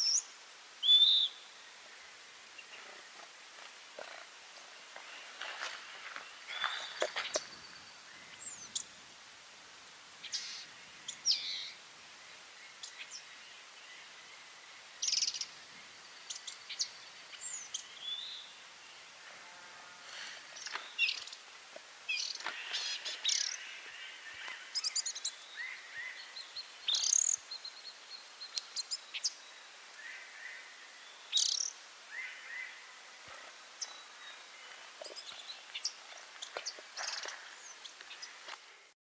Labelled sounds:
Blue-grey Gnatcatcher (Polioptila caerulea)
- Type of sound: song
- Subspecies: obscura
- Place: La Corona Abajo, Sierra San Pedro Martir, Baja California, Mexico
- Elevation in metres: 2300
- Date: 2001-06-14 17:45